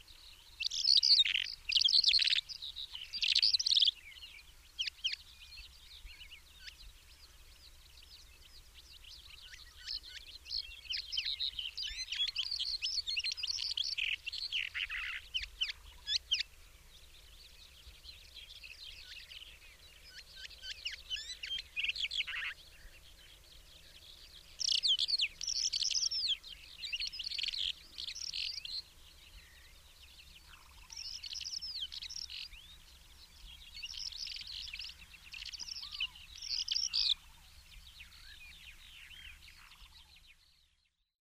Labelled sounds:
Calandra Lark (Melanocorypha calandra)
- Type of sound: song